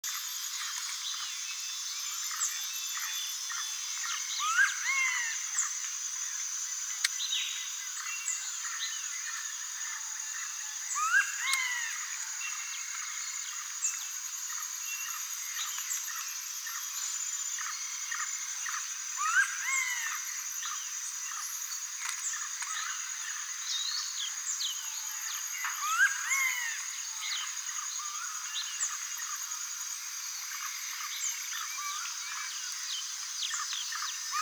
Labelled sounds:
Blackish Pewee (Contopus nigrescens)
- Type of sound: song
- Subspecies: canescens
- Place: Tapajós National Forest, Brazil
- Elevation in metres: 170
- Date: 2016-11-30 06:00
- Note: A couple observed in the canopy of Terra Firme forest in the km 67 of Tapajós National Forest